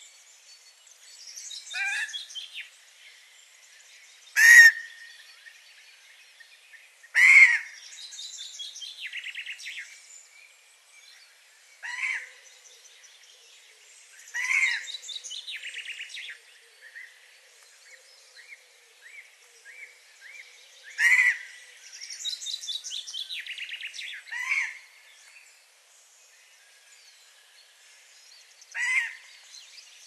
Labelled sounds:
Greater Spotted Eagle (Clanga clanga)
- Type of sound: call